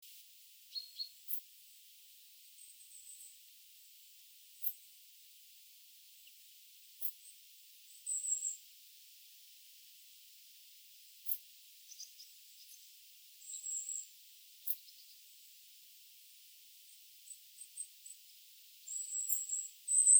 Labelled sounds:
Goldcrest (Regulus regulus)
- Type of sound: call
- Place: Augsburg, Siebentischwald, east of past Behringer Hof, Germany
- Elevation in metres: 500
- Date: 2017-07-22 10:30